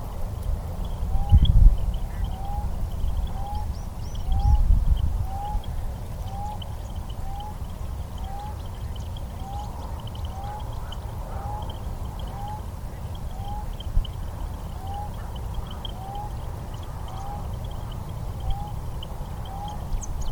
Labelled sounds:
Red-chested Flufftail (Sarothrura rufa)
- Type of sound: song